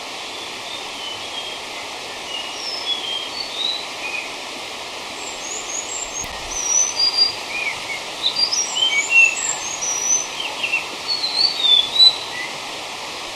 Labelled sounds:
White-browed Shortwing (Brachypteryx montana)
- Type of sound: song
- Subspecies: montana
- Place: Gunung Gede National Park, Java, Indonesia
- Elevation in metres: 1800
- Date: 2014-09-30 15:30